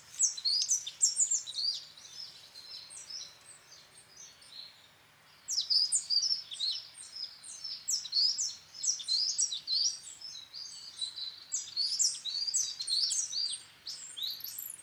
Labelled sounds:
Yellow-bellied Tit (Pardaliparus venustulus)
- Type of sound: song